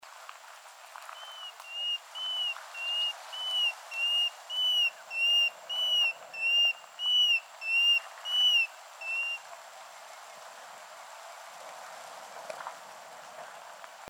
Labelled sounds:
White-bellied Seedeater (Sporophila leucoptera)
- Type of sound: song
- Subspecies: leucoptera
- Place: S Pocone on Transpantaneira, Mato Grosso, Brazil
- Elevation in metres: 115
- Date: 2011-02-21 10:34
- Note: Response to playback from the same male as last cut, with more 'typical' pace. Perched 3-4m up in low dead branches of taller tree along highway in cerrado. Photo: